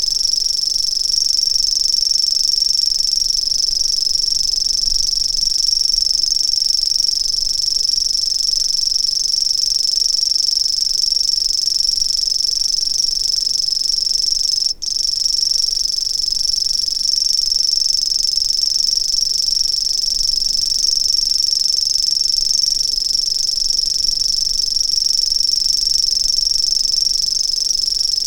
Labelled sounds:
Common Grasshopper Warbler (Locustella naevia)
- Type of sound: song